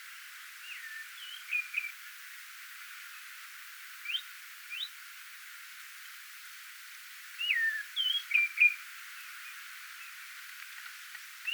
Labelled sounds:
Abyssinian Ground Thrush (Geokichla piaggiae)
- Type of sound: song
- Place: Aberdare National Park Mutubio Gate, Nyeri County, Kenya
- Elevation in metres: 3200
- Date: 2022-04-11 11:30
- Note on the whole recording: song recorded from about 5 m distance, bird seen, but only a glimpse resembling a ground thrush spec. The bird also responded to playback of Ground Thrush songs (of both species). See also discussion about the recording under XC750145